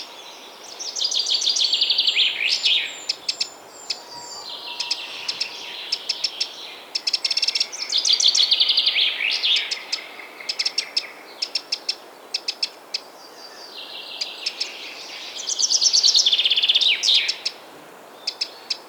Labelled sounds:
Eurasian Wren (Troglodytes troglodytes)